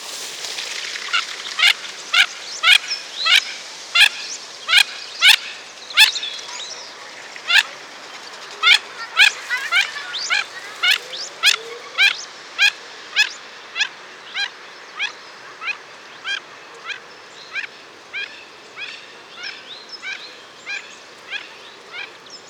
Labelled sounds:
Mandarin Duck (Aix galericulata)
- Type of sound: flight call
- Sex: female, male
- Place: Gif-sur-Yvette, Essonne, Île-de-France, France
- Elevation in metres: 70
- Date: 2020-02-23 19:00